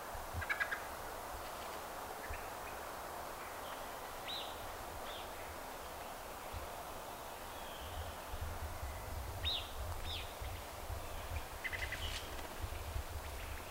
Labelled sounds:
Wood Thrush (Hylocichla mustelina)
- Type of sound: call